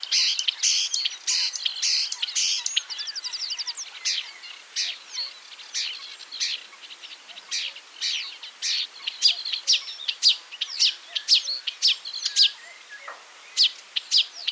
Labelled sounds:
Marsh Warbler (Acrocephalus palustris)
- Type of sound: song
- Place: Forest Heath District (near Lakenheath), Suffolk, England, United Kingdom
- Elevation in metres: 0
- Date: 2017-05-31 14:30